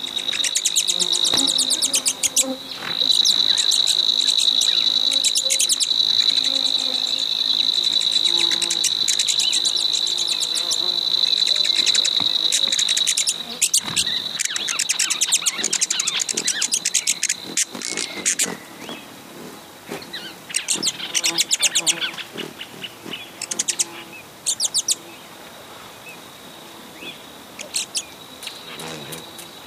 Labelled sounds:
Horned Sungem (Heliactin bilophus)